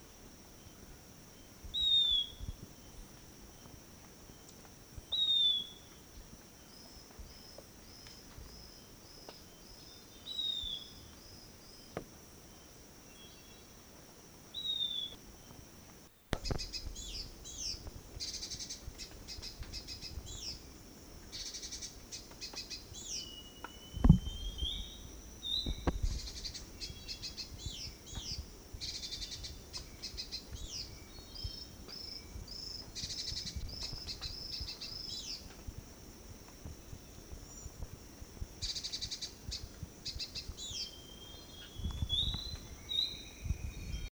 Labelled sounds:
Tawny-faced Gnatwren (Microbates cinereiventris)